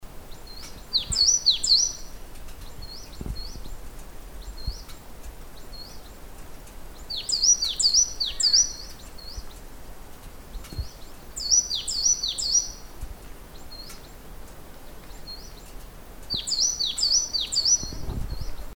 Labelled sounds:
Yellow-bellied Tit (Pardaliparus venustulus)
- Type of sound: song
- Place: Beijing, Bei Jing Shi, China
- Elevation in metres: 1100
- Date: 2022-06-24 16:15
- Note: Sony A10